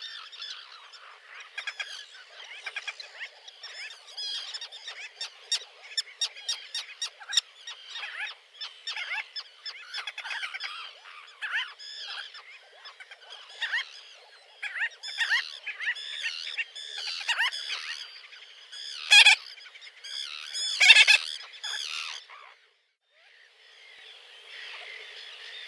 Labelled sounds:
Gull-billed Tern (Gelochelidon nilotica)